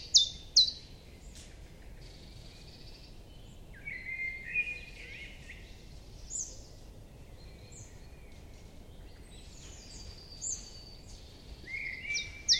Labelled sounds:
Common Chiffchaff (Phylloscopus collybita)
- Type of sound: song